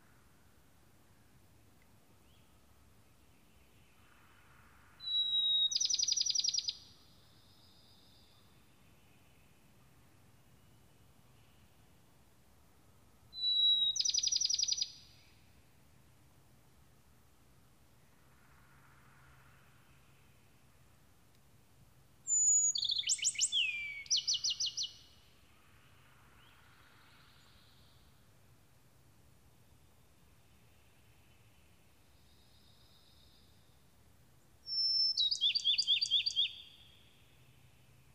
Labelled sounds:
Bachman's Sparrow (Peucaea aestivalis)
- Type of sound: song